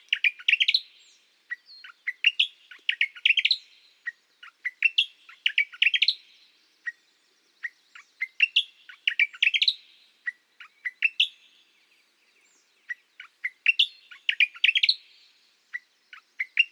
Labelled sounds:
Gray's Grasshopper Warbler (Helopsaltes fasciolatus)
- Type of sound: song